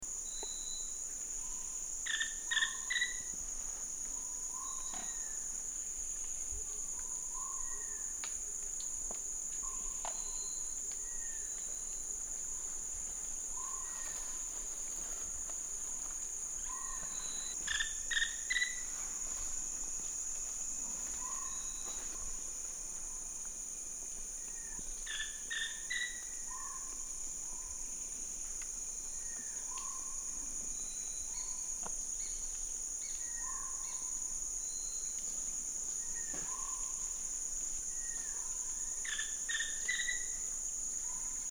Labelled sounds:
Flammulated Bamboo Tyrant (Hemitriccus flammulatus)
- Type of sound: song
- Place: Parque estadual Chandless, State of Acre, Brazil
- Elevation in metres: 180
- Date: 2019-05-09 04:00